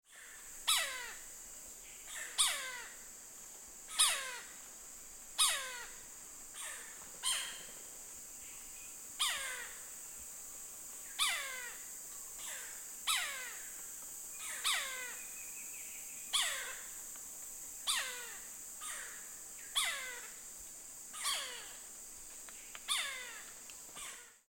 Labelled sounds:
Red-necked Woodpecker (Campephilus rubricollis)
- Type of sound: call
- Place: Borba, Amazonas, Brazil
- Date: 2009-07-18